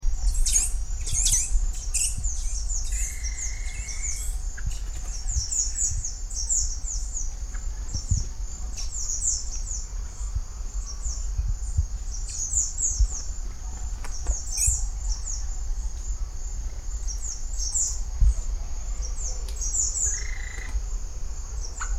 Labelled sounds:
Chestnut-vented Conebill (Conirostrum speciosum)
- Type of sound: call, song
- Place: Ipaba, Ipaba, Minas Gerais, Brazil
- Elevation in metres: 240
- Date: 2015-05-23 10:00
- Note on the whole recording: Após playback de Glaucidium brasilianum